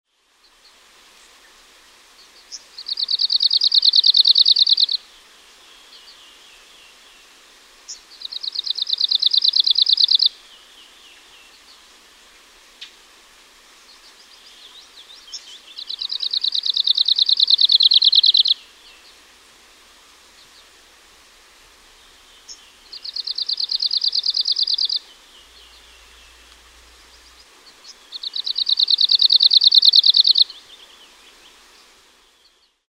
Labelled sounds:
Arctic Warbler (Phylloscopus borealis)
- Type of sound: call, song
- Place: Neiden, St. Georgs Chapell, Sör Varanger, Norway
- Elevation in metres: 20
- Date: 2019-06-19 12:00
- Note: Occasional call before song strophes